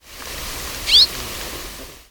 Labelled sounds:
Common Rosefinch (Carpodacus erythrinus)
- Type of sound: flight call
- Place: Nabben, Falsterbo, Sweden
- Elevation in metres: 0
- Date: 2022-09-01 09:21